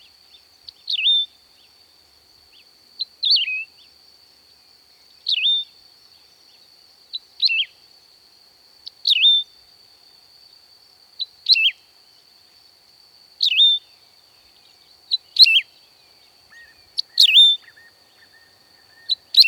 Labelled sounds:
Wedge-tailed Grass Finch (Emberizoides herbicola)
- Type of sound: song